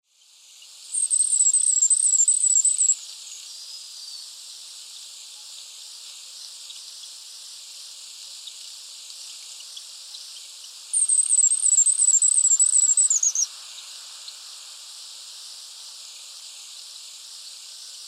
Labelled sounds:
Green-backed Firecrown (Sephanoides sephaniodes)
- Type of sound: song
- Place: PN Lago Puelo, Chubut, Argentina